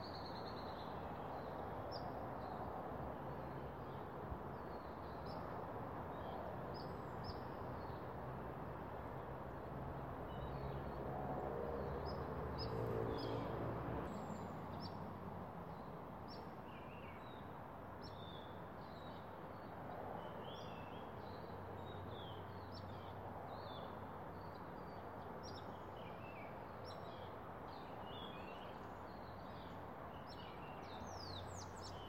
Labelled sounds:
Cinnamon-chested Bee-eater (Merops oreobates)
- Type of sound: call